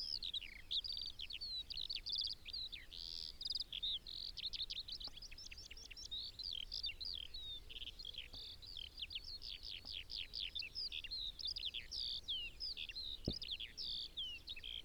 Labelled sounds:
Eurasian Skylark (Alauda arvensis)
- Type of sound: song